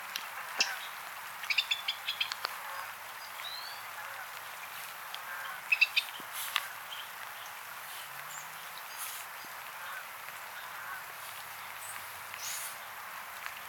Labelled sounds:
Virginia Rail (Rallus limicola)
- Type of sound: call
- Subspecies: limicola
- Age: adult
- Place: Swan Lake, Victoria, Vancouver Island, BC, Canada
- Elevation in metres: 10
- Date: 2021-11-18 16:25
- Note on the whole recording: Calls from single individual in reedbeds in flooded wet grasslands, at northern entrance to main boardwalk